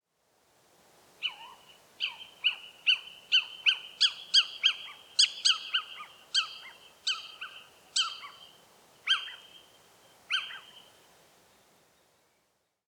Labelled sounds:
Little Owl (Athene noctua)
- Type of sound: call
- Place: Arrondissement de Montbard (near Chassey), Côte-d'Or, Bourgogne-Franche-Comté, France
- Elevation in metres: 311
- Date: 2021-09-28 21:12